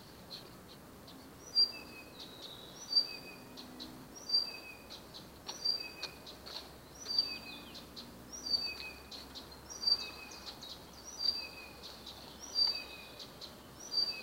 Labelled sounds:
Blyth's Reed Warbler (Acrocephalus dumetorum)
- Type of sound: song